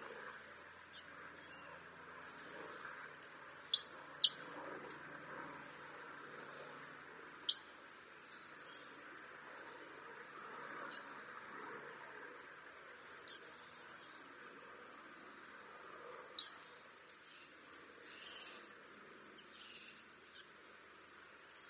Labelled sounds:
European Robin (Erithacus rubecula)
- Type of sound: call